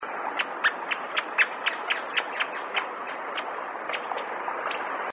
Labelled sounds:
White-throated Tyrannulet (Mecocerculus leucophrys)
- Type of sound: Call
- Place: Alarachi, Tarija, Bolivia
- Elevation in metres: 1850
- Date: 2004-05-09 6:25